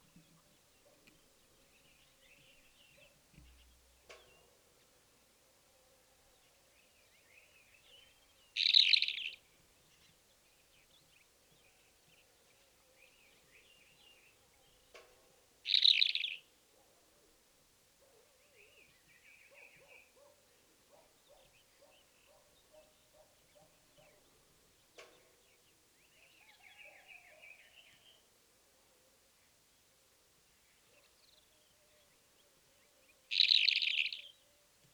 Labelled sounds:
Western Black-eared Wheatear (Oenanthe hispanica)
- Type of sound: song